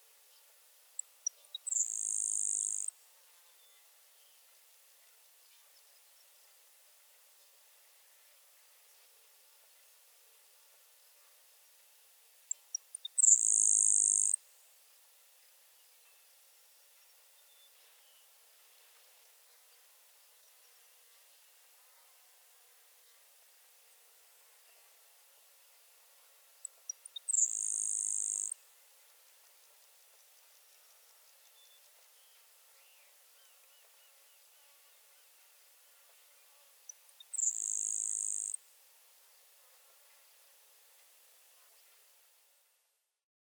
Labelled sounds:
Grasshopper Sparrow (Ammodramus savannarum)
- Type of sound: song